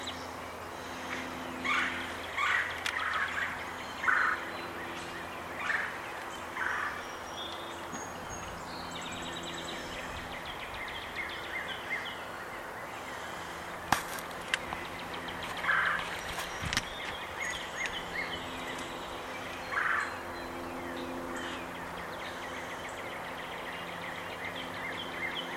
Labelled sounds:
Red-bellied Woodpecker (Melanerpes carolinus)
- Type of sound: call
- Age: adult
- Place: Wegerzyn garden (near Dayton), Montgomery County, Ohio, United States
- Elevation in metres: 220
- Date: 2023-03-28 09:17
- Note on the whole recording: Three birds interacting in stand of dead cottonwoods in water. One bird investigating cavity. Noise reduction not used on airplane because it sounds artificial